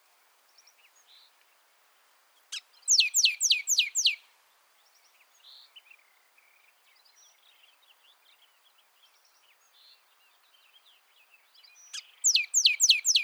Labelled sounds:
Canyon Towhee (Melozone fusca)
- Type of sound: song